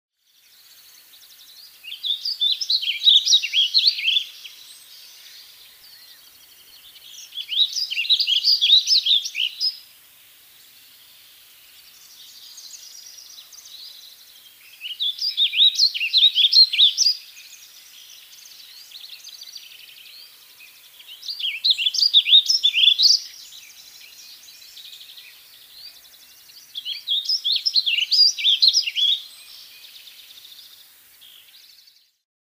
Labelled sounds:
Warbling Vireo (Vireo gilvus)
- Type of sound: song
- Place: Rudnick Drive, Jamul, San Diego County, California, United States
- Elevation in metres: 700
- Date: 2020-05-10 07:43